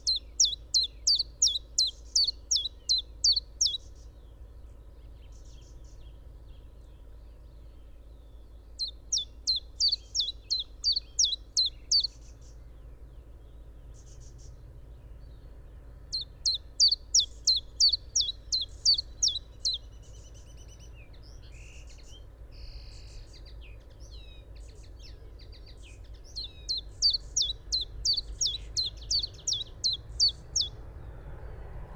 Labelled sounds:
Common Chiffchaff (Phylloscopus collybita)
- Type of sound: song